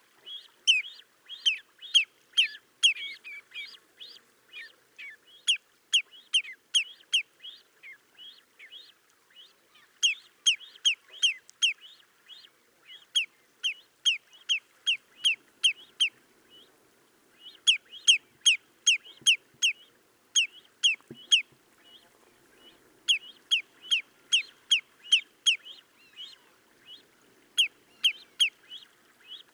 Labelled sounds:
Lesser Yellowlegs (Tringa flavipes)
- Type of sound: call